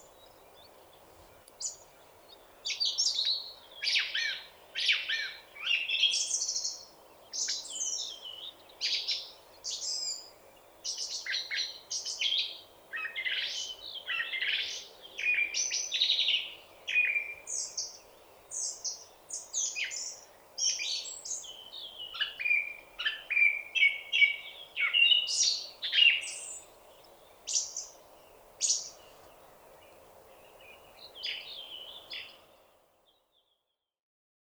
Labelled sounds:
Song Thrush (Turdus philomelos)
- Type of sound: song